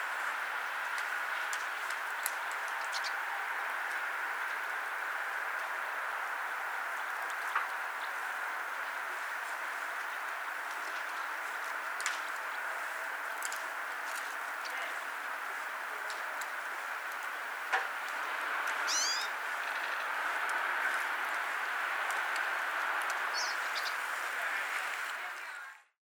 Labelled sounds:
Red Crossbill (Loxia curvirostra)
- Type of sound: call